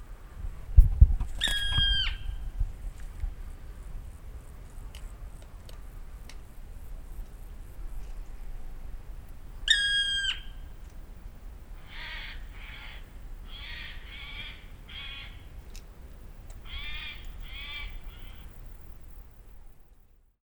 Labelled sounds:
Black Woodpecker (Dryocopus martius)
- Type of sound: call